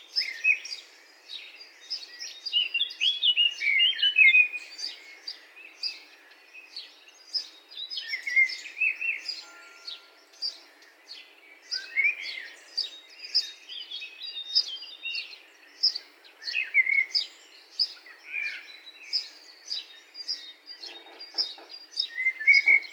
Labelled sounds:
House Sparrow (Passer domesticus)